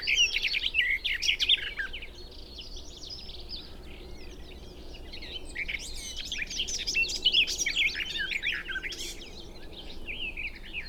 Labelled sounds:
Garden Warbler (Sylvia borin)
- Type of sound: song